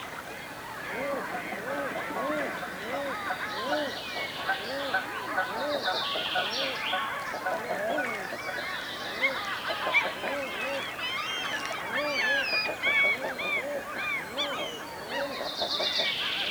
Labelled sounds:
Common Eider (Somateria mollissima)